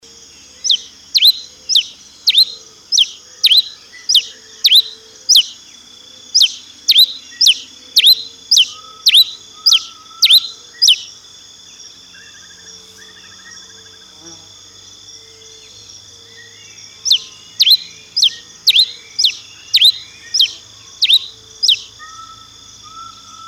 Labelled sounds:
Red Pileated Finch (Coryphospingus cucullatus)
- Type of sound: song
- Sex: male
- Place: Aquidauana, MS. Road to Barra Mansa, Brazil
- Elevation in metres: 160
- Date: 2000-01-12 06:28
- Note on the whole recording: About 20km along road to Barra Mansa - open area with bushes and scrub - natural song of male, perched on top of low, bare bush